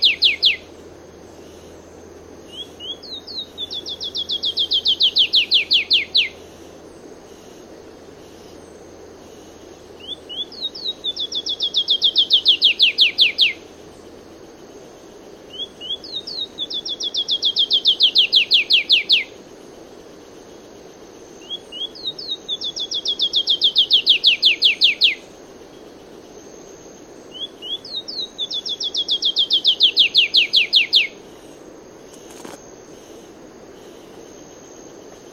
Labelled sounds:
Buff-rumped Warbler (Myiothlypis fulvicauda)